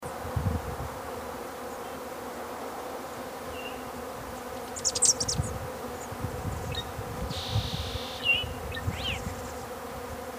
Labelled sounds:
Tamarugo Conebill (Conirostrum tamarugense)
- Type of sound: song
- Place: San Pedro de Atacama, Chile
- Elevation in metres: 2400
- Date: 2013-12-04 09:00